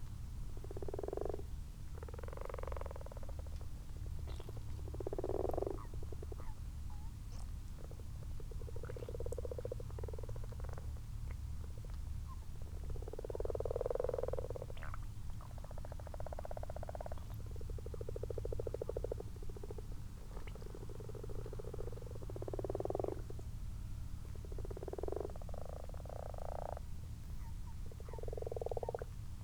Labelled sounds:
Common Frog (Rana temporaria)
- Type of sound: advertisement call